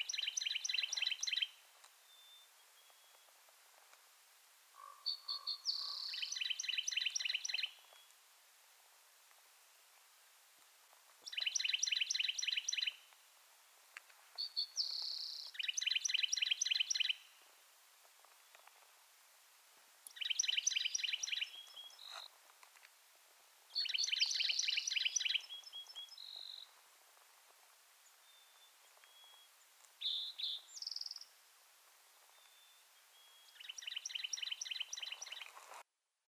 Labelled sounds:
Juniper Titmouse (Baeolophus ridgwayi)